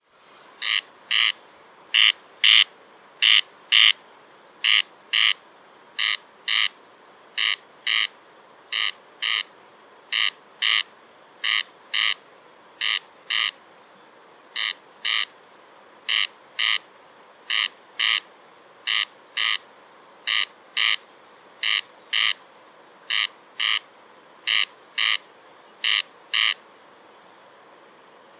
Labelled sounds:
Corn Crake (Crex crex)
- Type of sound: song
- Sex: male
- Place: Lierne, Trøndelag, Norway
- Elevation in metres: 340
- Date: 2020-06-17 00:20